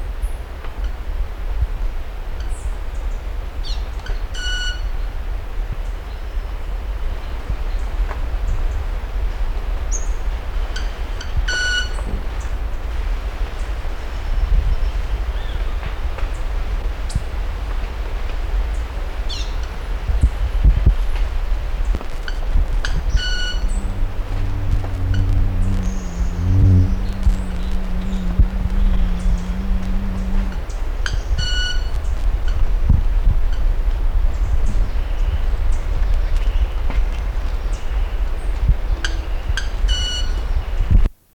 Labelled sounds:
Club-winged Manakin (Machaeropterus deliciosus)
- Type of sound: wing sounds